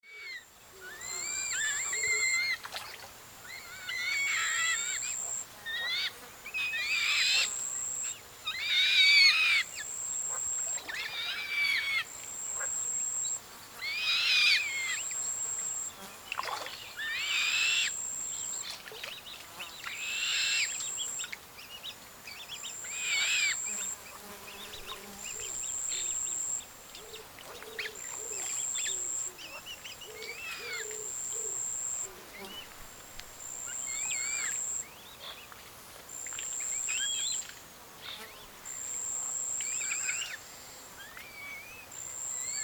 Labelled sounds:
Eurasian Coot (Fulica atra)
- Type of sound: begging call
- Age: juvenile
- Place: Torano, TE, Italy
- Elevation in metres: 190
- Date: 2016-06-29 18:30
- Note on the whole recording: Four or five chicks moving in shallow water among reeds with an adult and begging for food